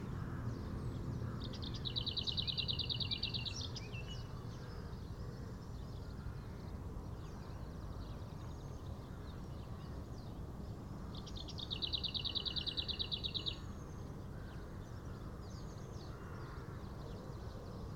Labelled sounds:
Lesser Whitethroat (Curruca curruca)
- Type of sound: song
- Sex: male
- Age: adult
- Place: Ireland (near Cork), Cork City, County Cork, Ireland
- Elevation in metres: 10
- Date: 2020-06-01 07:30
- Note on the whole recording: appears to be holding territory, location not precise . Rare breeder in Ireland. Bramble, gorse, willow scrub with ash trees